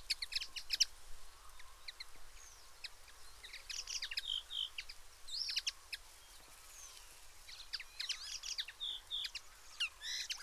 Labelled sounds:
Common Linnet (Linaria cannabina)
- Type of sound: song